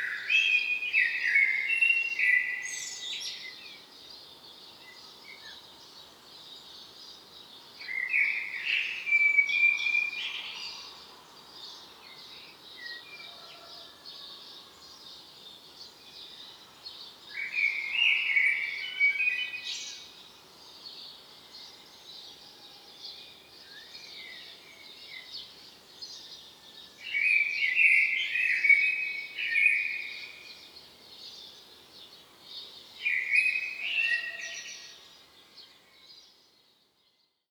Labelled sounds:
Common Blackbird (Turdus merula)
- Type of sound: song